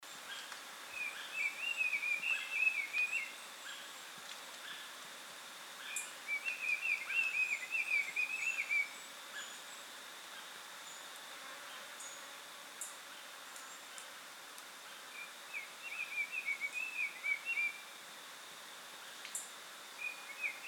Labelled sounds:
Blue-fronted Blue Flycatcher (Cyornis hoevelli)
- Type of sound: song
- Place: Wolo, Kolaka Regency, South East Sulawesi, Indonesia
- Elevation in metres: 1890
- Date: 2018-09-20 08:34